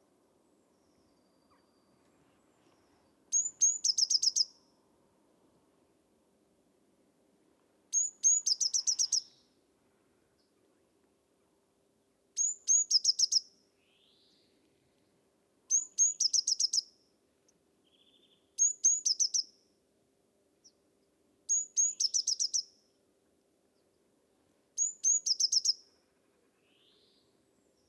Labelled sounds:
Eurasian Blue Tit (Cyanistes caeruleus)
- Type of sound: song